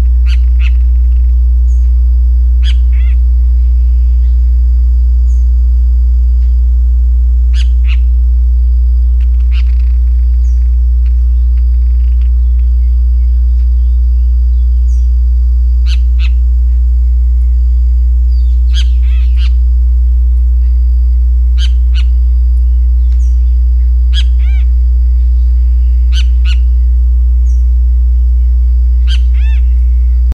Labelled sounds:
Great Kiskadee (Pitangus sulphuratus)
- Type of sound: call